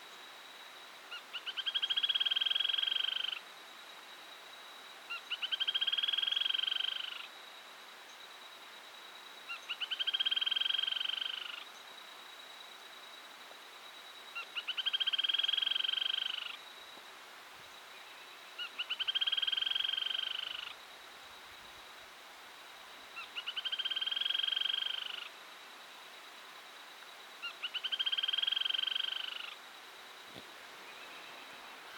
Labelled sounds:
Cinereous-breasted Spinetail (Synallaxis hypospodia)
- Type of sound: call